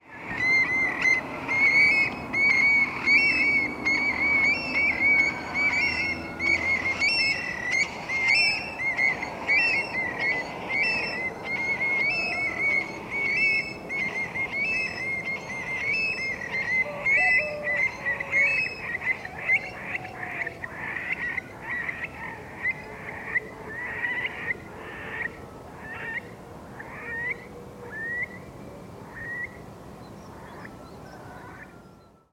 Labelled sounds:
Eurasian Stone-curlew (Burhinus oedicnemus)
- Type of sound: song
- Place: Ifentar, Province de Chtouka Ait Baha, Souss Massa, Morocco
- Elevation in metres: 30
- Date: 2023-04-15 05:30